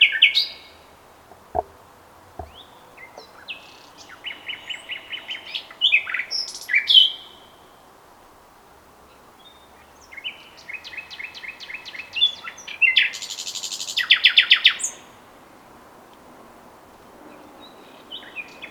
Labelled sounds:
Common Nightingale (Luscinia megarhynchos)
- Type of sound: song